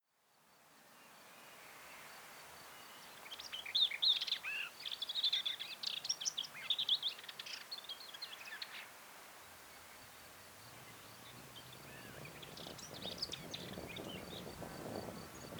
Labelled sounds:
Lesser Whitethroat (Curruca curruca)
- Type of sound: song
- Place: Saint-Vallier-de-Thiey, Alpes-Maritimes, Provence-Alpes-Côte d'Azur, France
- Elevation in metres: 1200
- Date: 2015-05-09 17:00